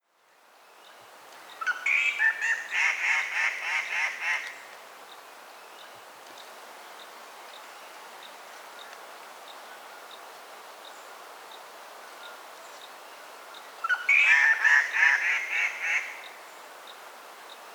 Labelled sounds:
Grey Treepie (Dendrocitta formosae)
- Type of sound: call
- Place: Doi Lang West Slope, Doi Pha Hom Pok National Park, Fang, Chiang Mai, Thailand
- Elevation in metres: 1700
- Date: 2020-12-19 08:56